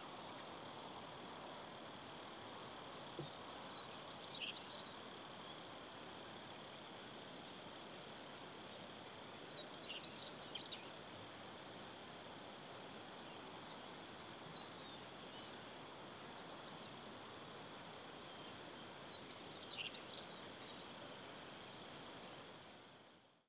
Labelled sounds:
European Stonechat (Saxicola rubicola)
- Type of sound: song